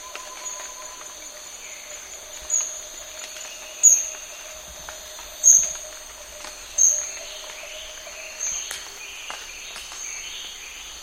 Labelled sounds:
Oriental Dwarf Kingfisher (Ceyx erithaca)
- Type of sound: flight call
- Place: Taman Negara, Pahang, Malaysia
- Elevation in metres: 100
- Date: 2013-09-10 10:30
- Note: Just a brief flash of color as it whipped by. The orange bullet strikes again